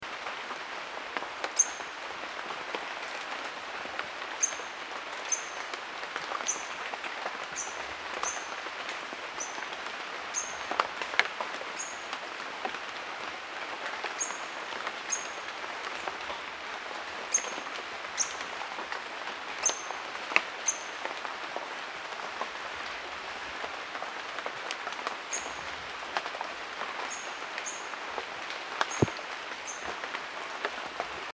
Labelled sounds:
Roraiman Barbtail (Roraimia adusta)
- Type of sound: call
- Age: adult
- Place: Uiramutã, State of Roraima, Brazil
- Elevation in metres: 1600
- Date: 2019-12-11 07:00